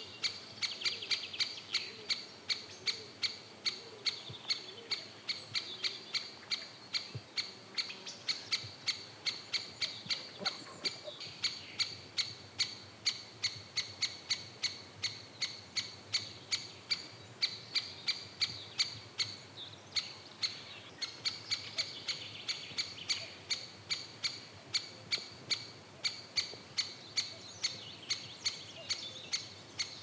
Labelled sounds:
Great Spotted Woodpecker (Dendrocopos major)
- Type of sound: call